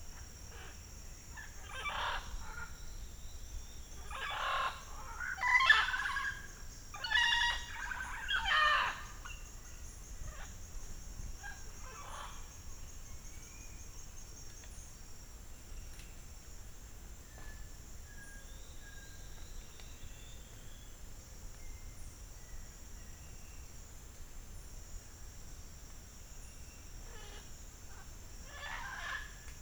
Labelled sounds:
Southern Mealy Amazon (Amazona farinosa)
- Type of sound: song
- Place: Pipeline Road, Soberania National Park, Panama
- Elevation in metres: 70
- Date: 2017-04-05 06:50
- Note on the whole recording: Two Mealy Amazons vocalizing in a tree directly above me